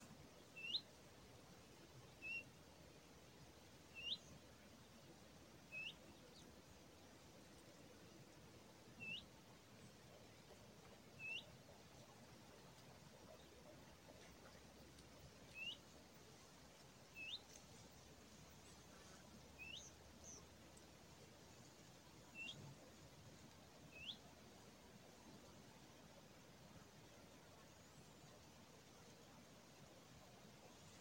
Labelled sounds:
Willow Warbler (Phylloscopus trochilus)
- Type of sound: call
- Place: Sredanci, Općina Oprisavci, Brodsko-posavska županija, Croatia
- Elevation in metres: 80
- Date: 2020-09-16 09:30